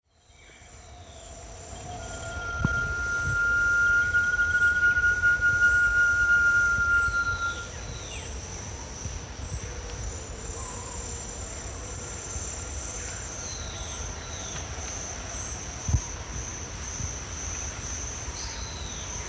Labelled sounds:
Brazilian Tinamou (Crypturellus strigulosus)
- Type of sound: song
- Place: Serra dos Carajás, Pará, Brazil
- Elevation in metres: 400
- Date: 2002-01-29 10:00